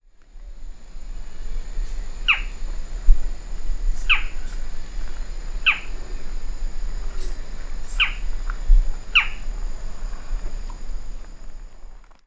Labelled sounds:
Barred Forest Falcon (Micrastur ruficollis)
- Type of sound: song
- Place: Praia Grande, Praia Grande, Santa Catarina, Brazil
- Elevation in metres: 650
- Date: 2016-03-08 09:27
- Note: ID 100% certain; filter: noise reduction and amplify (+7.0 dB); Atlantic semideciduous forest; 10m from mic. Recorded with ZOOM H5n and Sennheiser ME66 shotgun mic